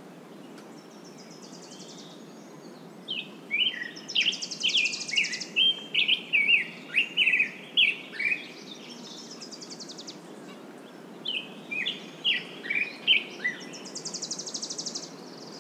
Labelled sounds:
Black-headed Grosbeak (Pheucticus melanocephalus)
- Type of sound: song